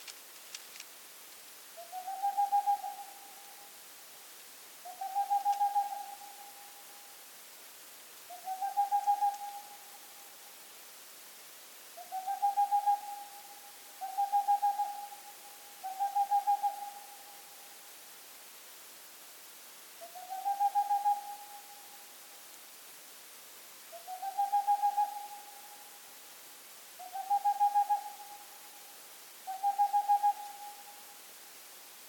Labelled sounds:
Boreal Owl (Aegolius funereus)
- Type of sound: song